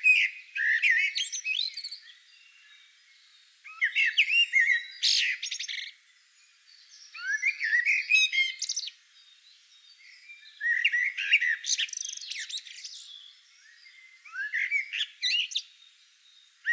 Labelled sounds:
Common Blackbird (Turdus merula)
- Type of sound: song